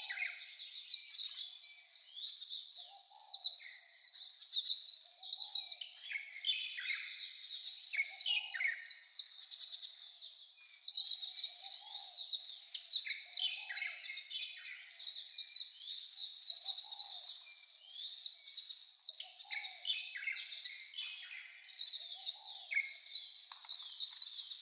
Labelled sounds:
Swinhoe's White-eye (Zosterops simplex)
- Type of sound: dawn song